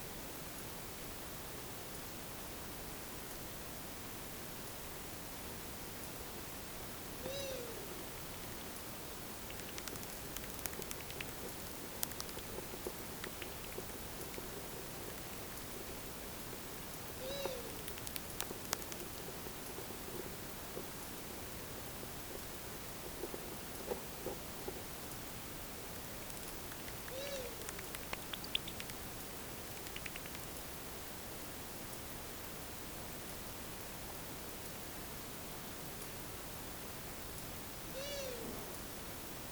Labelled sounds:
Long-eared Owl (Asio otus)
- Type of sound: song